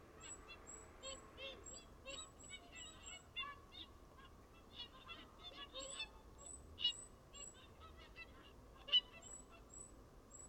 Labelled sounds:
Whooper Swan (Cygnus cygnus)
- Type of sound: call
- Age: adult
- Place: Ireland (near Kilbarry), Cork, County Cork, Ireland
- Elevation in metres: 70
- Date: 2020-12-02 10:00
- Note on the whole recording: a few birds calling in a flock of 50 on pasture